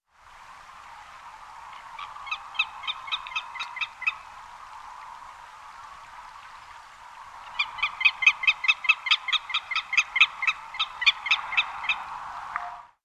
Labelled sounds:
Andean Lapwing (Vanellus resplendens)
- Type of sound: call
- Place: Cruz Conga area, Cajamarca, Peru
- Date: 2008-01-09 10:00
- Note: ID certainty 100%. (Archiv. tape 528 side A track 45 seq. A)